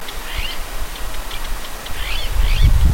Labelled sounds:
Iberian Magpie (Cyanopica cooki)
- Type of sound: call
- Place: Fontenebro, Collado Villalba, Madrid, Spain
- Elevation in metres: 980
- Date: 2009-03-28 17:00